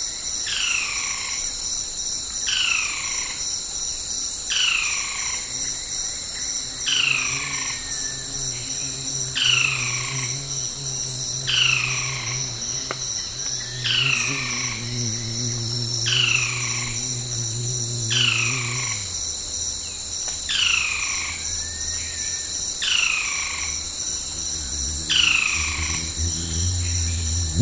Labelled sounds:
Olive-backed Foliage-gleaner (Automolus infuscatus)